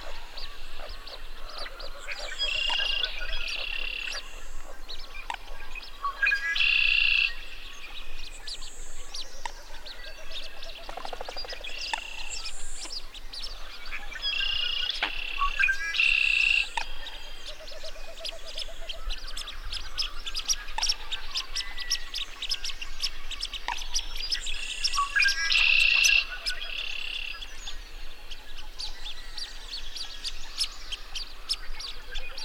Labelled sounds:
Red-winged Blackbird (Agelaius phoeniceus)